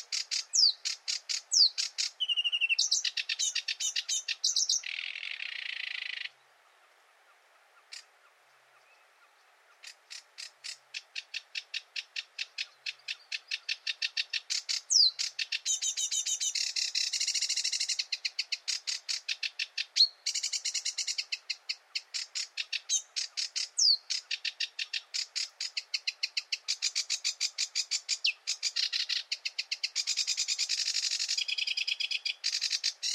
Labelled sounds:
Sedge Warbler (Acrocephalus schoenobaenus)
- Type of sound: song